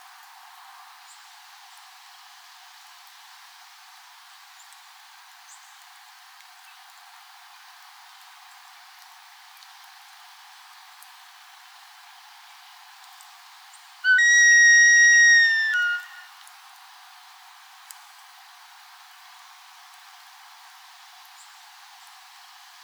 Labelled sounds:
Chaco Eagle (Buteogallus coronatus)
- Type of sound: song